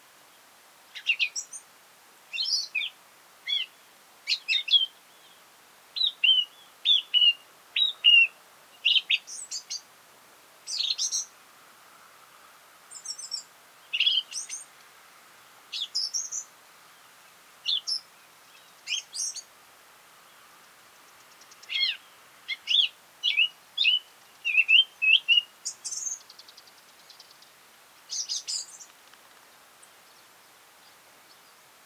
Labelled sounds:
Song Thrush (Turdus philomelos)
- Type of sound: song